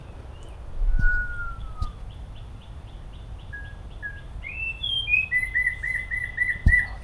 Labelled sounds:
Rüppell's Robin-Chat (Cossypha semirufa)
- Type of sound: song
- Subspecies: intercedens
- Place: Castle Lodge Entrance Mount Kenya, Kenya
- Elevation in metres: 2055
- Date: 2023-04-02 14:00